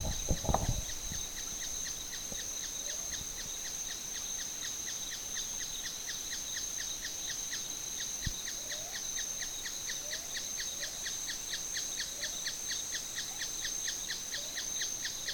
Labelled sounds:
Mouse-colored Tapaculo (Scytalopus speluncae)
- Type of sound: song
- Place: Caetes, Espirito Santo, Brazil
- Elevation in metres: 1200
- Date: 2019-12-14 17:00